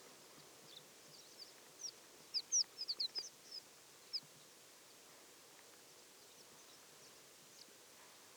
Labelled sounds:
Horned Lark (Eremophila alpestris)
- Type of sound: call, flight call
- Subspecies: brandti
- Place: Chandmani, Khovd, Mongolia
- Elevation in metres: 3000
- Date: 2022-08-27 10:00